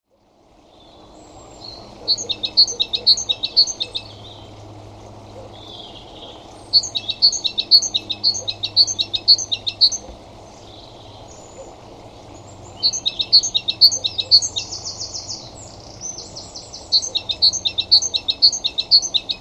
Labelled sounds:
Great Tit (Parus major)
- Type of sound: song
- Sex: male
- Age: adult
- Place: Sisalde, Ames, A Coruña, Galicia, Spain
- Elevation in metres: 30
- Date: 2023-01-28 10:30
- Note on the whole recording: Two song types. HPF 400 Hz